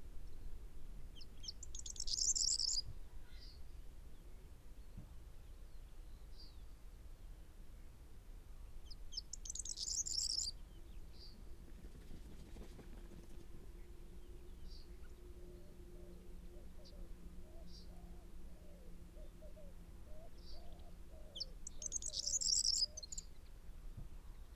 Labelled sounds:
Corn Bunting (Emberiza calandra)
- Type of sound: song